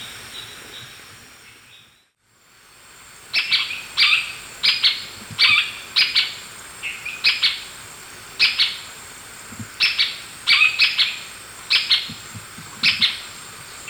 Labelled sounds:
Olive-backed Foliage-gleaner (Automolus infuscatus)